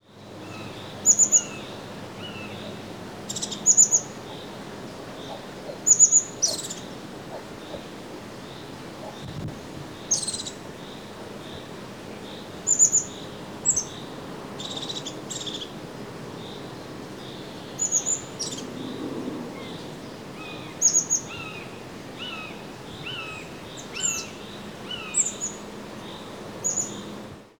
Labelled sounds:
European Crested Tit (Lophophanes cristatus)
- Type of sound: call
- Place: Gmina Sobótka (near Sobótka), wrocławski, Lower Silesian Voivodeship, Poland
- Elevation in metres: 220
- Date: 2022-07-08 14:00